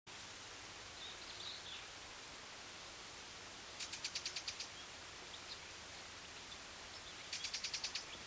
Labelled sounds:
Sardinian Warbler (Curruca melanocephala)
- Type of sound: call
- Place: brazo del este, sevilla, andalucía, Spain
- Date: 2015-11-13